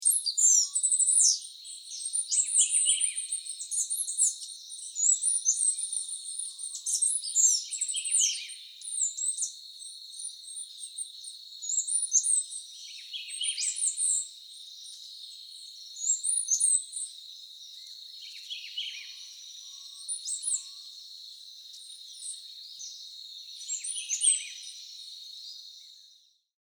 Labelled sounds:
White-browed Brushfinch (Arremon torquatus)
- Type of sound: song
- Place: Calilegua NP, Jujuy, Argentina
- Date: 2013-10-20 07:00